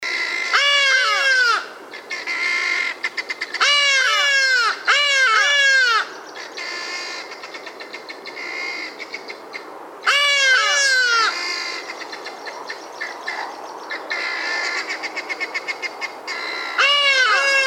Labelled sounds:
Hadada Ibis (Bostrychia hagedash)
- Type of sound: call
- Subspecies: hagedash
- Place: Kwaa ttu camp, Swartland Local Municipality, West Coast DC, Western Cape, South Africa
- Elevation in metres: 80
- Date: 2019-10-20 19:20